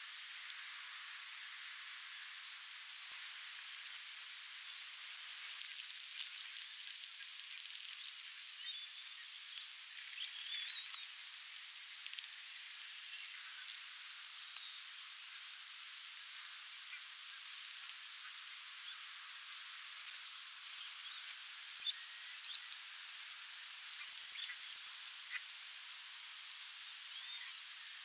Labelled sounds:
European Rock Pipit (Anthus petrosus)
- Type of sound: call